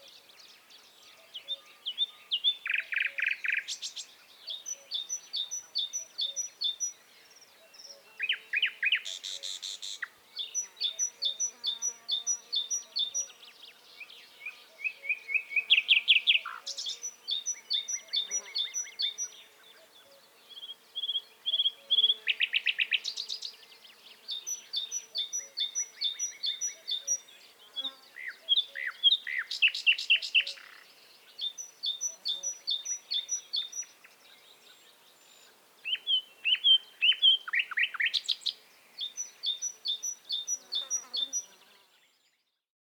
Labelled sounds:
Great Tit (Parus major)
- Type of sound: song